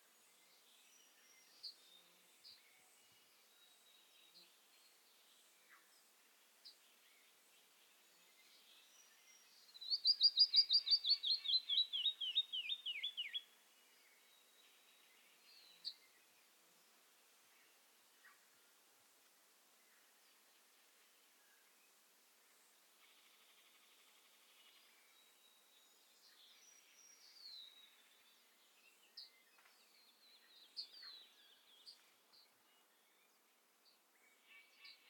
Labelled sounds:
Canyon Wren (Catherpes mexicanus)